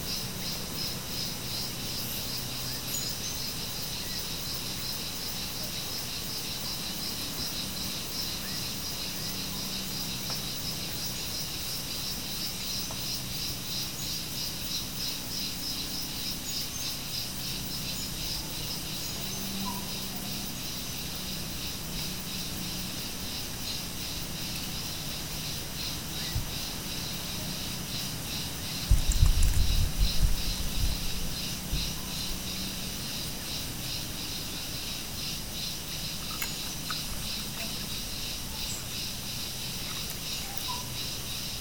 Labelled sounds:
Malayan Partridge (Arborophila campbelli)
- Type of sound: call